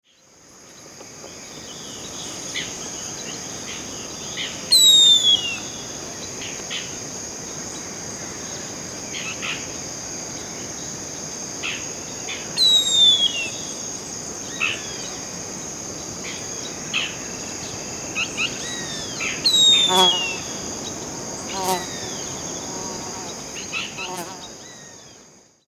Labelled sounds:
Black-faced Hawk (Leucopternis melanops)
- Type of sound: call, song
- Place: Roura, crique Nancibo, French Guiana
- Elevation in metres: 40
- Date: 2011-10-21
- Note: in open riparian habitat but the deep rainforest was very close !